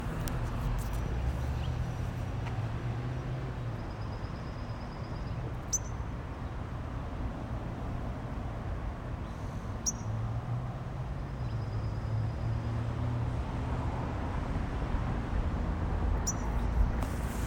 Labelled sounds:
White-crowned Sparrow (Zonotrichia leucophrys)
- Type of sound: call
- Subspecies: nuttalli
- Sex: male
- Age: adult
- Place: El Sobrante, Contra Costa County, California, United States
- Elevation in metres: 70
- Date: 2020-06-30 13:30
- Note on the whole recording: The recording was trimmed and amplified to -.3 dB; there is car traffic back round noise. This is a call note that is different than the migratory Z.l pugetensis; I observed the bird as it repeatedly made the call. There are 2 adults and 1 immature bird at this location, an closed nursery, approximately 2 miles from the nearest shoreline. These birds are across the street from my work, and I heard them for the first time last year (after being at this location for 33 years). The recording was made from the top of an 8 foot fence along a busy street. The main vegetation is low ornamental shrubs, with Pittosporum the only species that I could identify. The old nursery has shrubbery inside the fence, and the birds fly back and forth from there to a large tree across the street. Adult bird had black and white head stripes, a yellow bill, streaked back, and a short primary projection